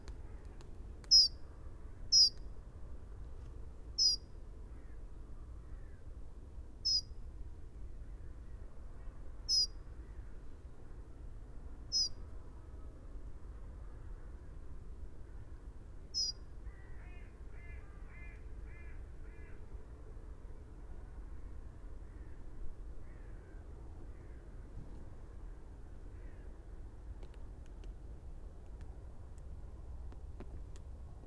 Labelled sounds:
Dunnock (Prunella modularis)
- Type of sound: call
- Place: Ryedale District (near Helperthorpe), North Yorkshire, England, United Kingdom
- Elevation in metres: 80
- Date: 2016-02-04 07:13